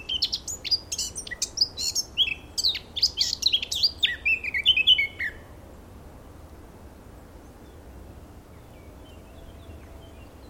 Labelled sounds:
Eurasian Blackcap (Sylvia atricapilla)
- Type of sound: song